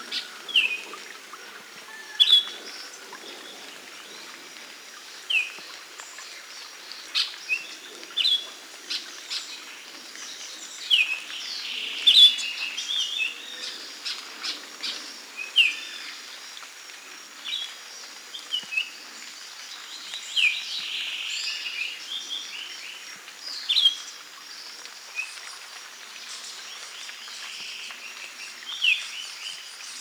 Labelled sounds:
Yellow Oriole (Icterus nigrogularis)